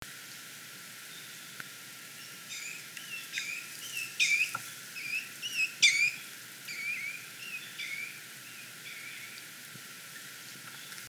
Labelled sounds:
Blue-bellied Parrot (Triclaria malachitacea)
- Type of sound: flight call
- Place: São Miguel Arcanjo, São Paulo, Brazil
- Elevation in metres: 800
- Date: 2020-06-16 06:30
- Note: FCF 2838